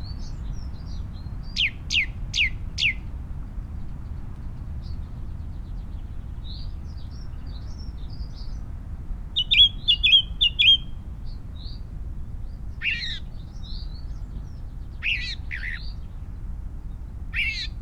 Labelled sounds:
Song Thrush (Turdus philomelos)
- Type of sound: song